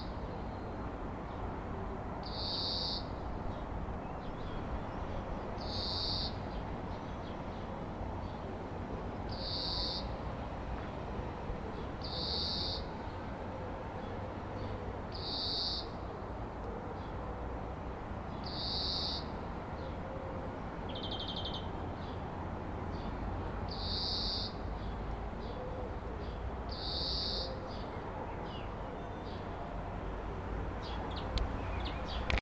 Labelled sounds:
European Greenfinch (Chloris chloris)
- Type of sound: song